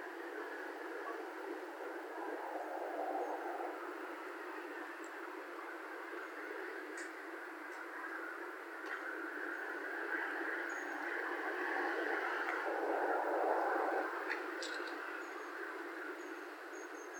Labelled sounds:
Long-tailed Tit (Aegithalos caudatus)